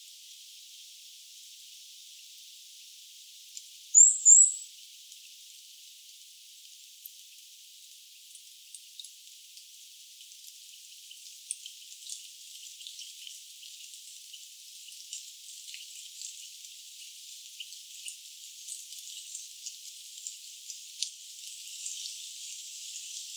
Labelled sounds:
Goldcrest (Regulus regulus)
- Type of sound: call